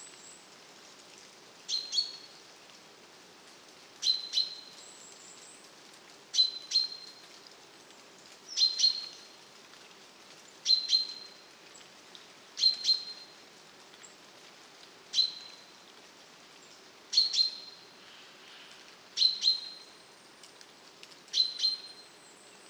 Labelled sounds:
Common Chaffinch (Fringilla coelebs)
- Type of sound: call